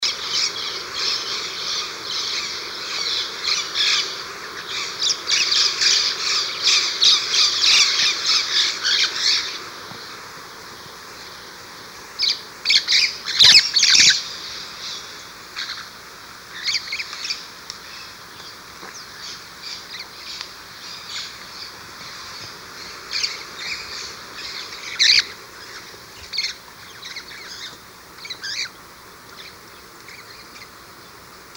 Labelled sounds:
White-capped Parrot (Pionus seniloides)
- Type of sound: flight call, flight calls
- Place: Pichincha: Tandayapa ridge 3 km SSW Tandayapa, Ecuador
- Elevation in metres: 2300
- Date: 1994-01-06